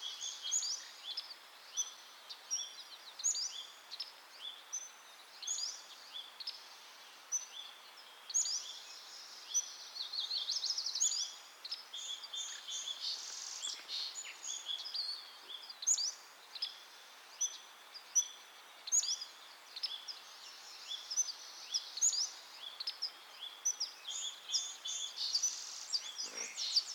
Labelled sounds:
Pacific-slope Flycatcher (Empidonax difficilis)
- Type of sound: song